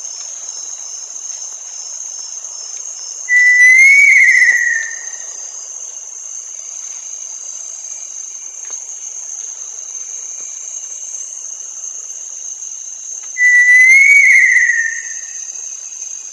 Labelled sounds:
Little Tinamou (Crypturellus soui)
- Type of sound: song